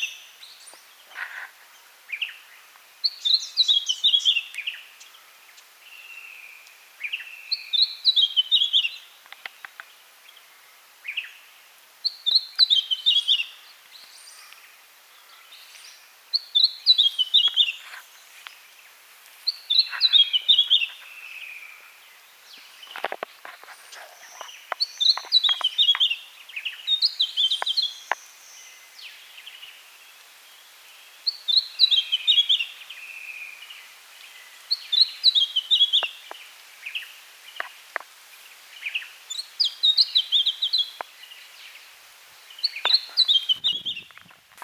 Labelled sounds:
Flame Robin (Petroica phoenicea)
- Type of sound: song